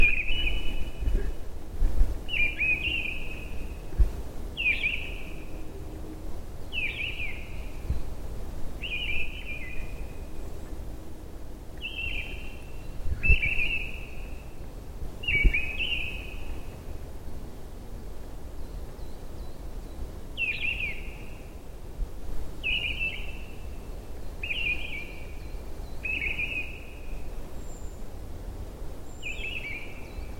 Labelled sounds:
Mistle Thrush (Turdus viscivorus)
- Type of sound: song
- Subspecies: viscivorus
- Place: Gmina Leoncin (near Stara Dabrowa), mazowieckie, Poland
- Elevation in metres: 0
- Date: 2016-03-08 07:00